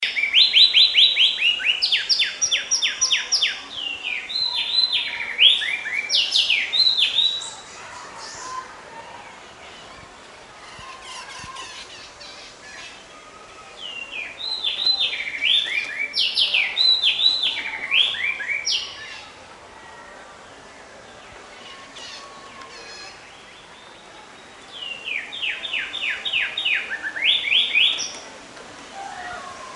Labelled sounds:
Dohrn's Warbler (Sylvia dohrni)
- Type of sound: song
- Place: Santo António, Pagué, Príncipe, Sao Tome
- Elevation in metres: 170
- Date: 2016-07-01 09:00